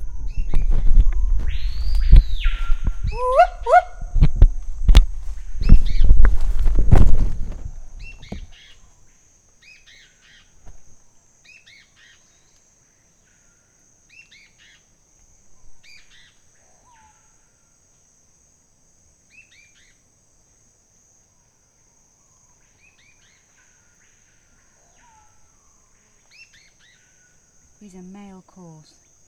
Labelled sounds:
Yellow-browed Antbird (Hypocnemis hypoxantha)
- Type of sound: quiet calls